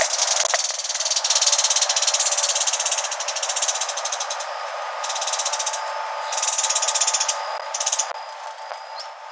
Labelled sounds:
Cetti's Warbler (Cettia cetti)
- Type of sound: alarm call
- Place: El Prat de Llobregat (Delta del Llobregat), Barcelona, Catalunya, Spain
- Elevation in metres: 0
- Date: 2018-10-21 17:00
- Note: Alarm calls given from a reed-bed as a 1CY Marsh Harrier passed overhead, actively hunting